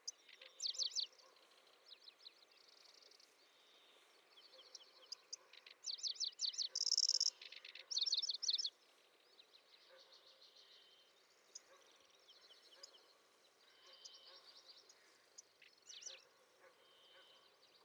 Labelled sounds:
Pallas's Grasshopper Warbler (Helopsaltes certhiola)